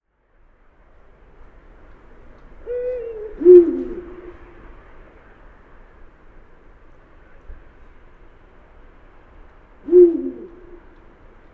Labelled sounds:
Eurasian Eagle-Owl (Bubo bubo)
- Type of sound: song
- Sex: female, male
- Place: Jönköping, Jönköping, Jönköpings län, Sweden
- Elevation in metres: 100
- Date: 2020-01-26 16:30